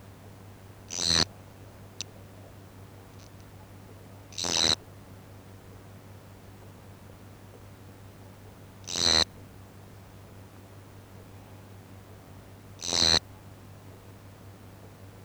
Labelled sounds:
Cyprian Stripe-headed Cricket (Modicogryllus cyprius)
- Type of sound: calling song